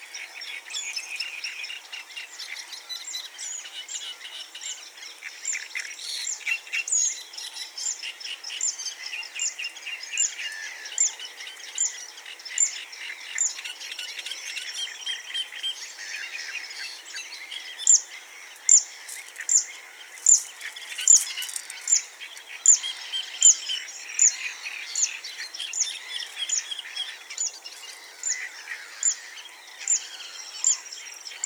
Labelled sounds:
Zitting Cisticola (Cisticola juncidis)
- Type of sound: song
- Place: Parc Natural El Fondo d'Elx-Crevillent, Spain
- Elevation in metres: 0
- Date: 2023-04-24 06:00